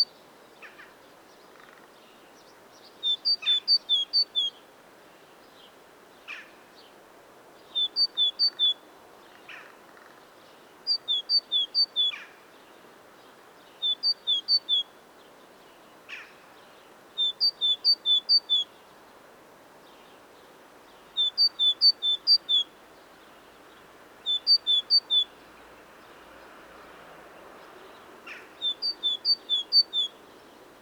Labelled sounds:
Great Tit (Parus major)
- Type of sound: song